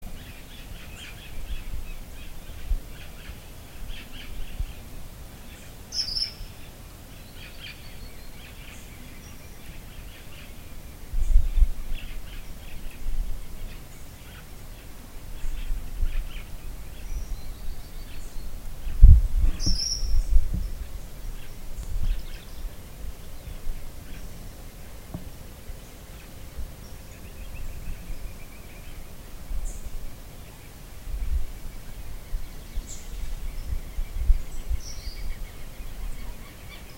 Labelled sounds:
Tropical Kingbird (Tyrannus melancholicus)
- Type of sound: call
- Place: Distrito Marechal Borman, Chapecó, Santa Catarina, Brazil
- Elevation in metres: 662
- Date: 2009-09-29